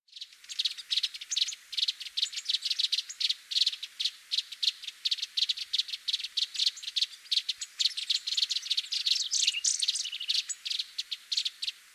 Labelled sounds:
Pale-legged Warbler (Myiothlypis signata)
- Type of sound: call
- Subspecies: signata
- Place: Apaya-Andamarca road, Junín, Peru
- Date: 2008-08-05 17:30
- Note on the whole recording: ID certainty 100%. (Archiv. tape 537 side A track 170 seq. A)